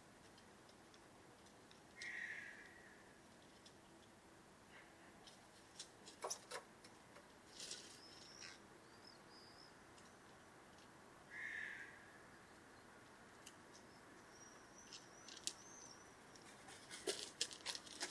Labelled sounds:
Hooded Crow (Corvus cornix)